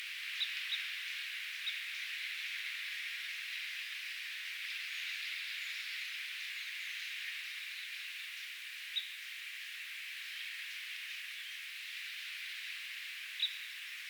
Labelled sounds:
Red Crossbill (Loxia curvirostra)
- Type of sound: call
- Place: Baikal Ringing Station, Tankhoy, Irkutsk, Russian Federation
- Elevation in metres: 440
- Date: 2018-06-04 05:24